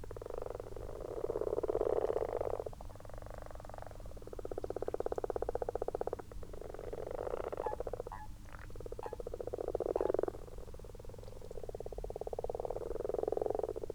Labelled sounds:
Common Frog (Rana temporaria)
- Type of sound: advertisement call